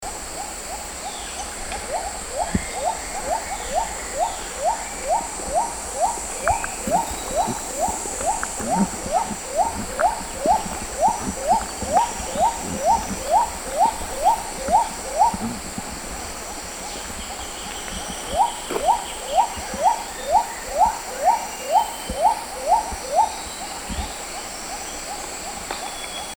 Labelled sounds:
Little Cuckoo-Dove (Macropygia ruficeps)
- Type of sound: song
- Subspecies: malayana
- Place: Telecom loop. Fraser's Hill (Bukit Fraser), Pahang, Malaysia
- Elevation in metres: 1300
- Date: 2022-06-02 07:00